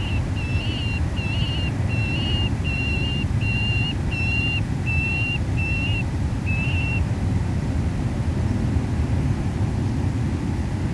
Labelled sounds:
Peregrine Falcon (Falco peregrinus)
- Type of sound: flight call